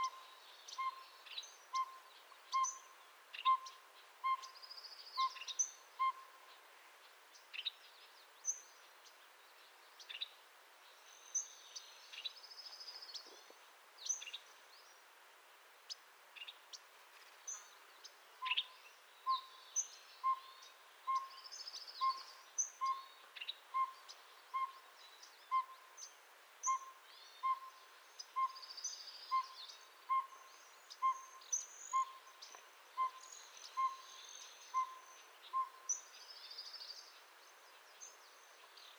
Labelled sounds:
Northern Pygmy Owl (Glaucidium californicum)
- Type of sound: song